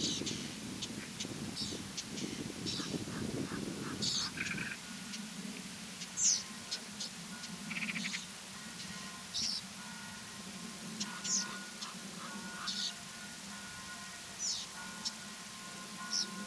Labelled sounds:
Spotted Flycatcher (Muscicapa striata)
- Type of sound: subsong
- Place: Mala Mlaka, City of Zagreb, Croatia
- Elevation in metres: 110
- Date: 2022-09-11 10:00